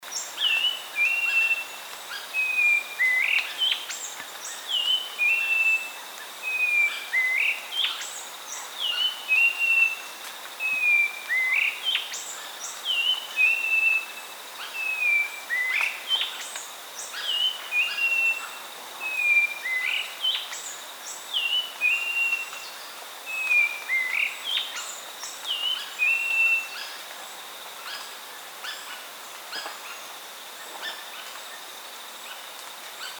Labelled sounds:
Great Shortwing (Heinrichia calligyna)
- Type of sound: song
- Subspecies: picta
- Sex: male
- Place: Wolo, Kolaka Regency, South East Sulawesi, Indonesia
- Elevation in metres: 1890
- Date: 2018-09-18 06:36
- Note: [Distinctive and should probably be recognised as a separate species]